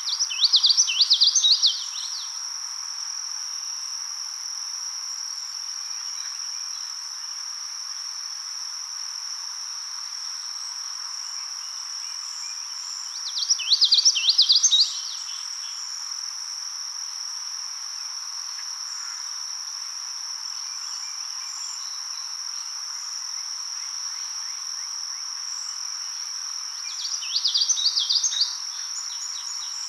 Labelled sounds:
Common Yellowthroat (Geothlypis trichas)
- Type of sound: song